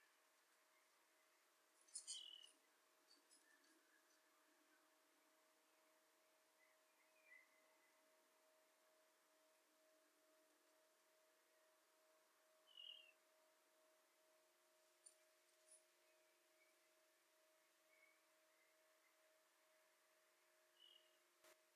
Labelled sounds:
Water Rail (Rallus aquaticus)
- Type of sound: nocturnal flight call